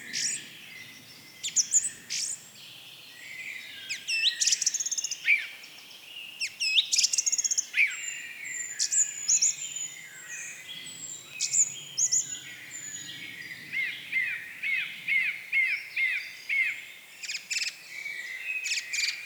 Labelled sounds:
Song Thrush (Turdus philomelos)
- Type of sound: song